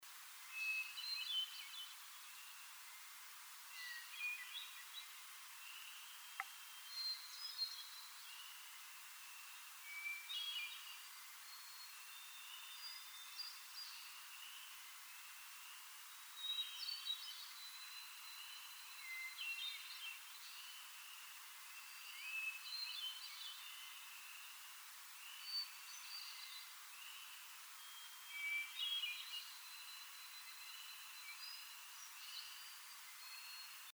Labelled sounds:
Hermit Thrush (Catharus guttatus)
- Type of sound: song
- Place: Tahquamenon Cabins, Chippewa County, Michigan, United States
- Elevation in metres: 220
- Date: 2016-05-01 06:00